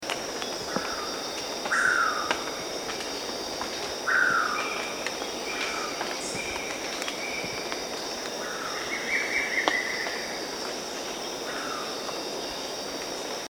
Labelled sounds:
Ocellated Poorwill (Nyctiphrynus ocellatus)
- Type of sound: song
- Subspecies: ocellatus
- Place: Novo Progresso, State of Pará, Brazil
- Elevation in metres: 260
- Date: 2019-06-18 05:30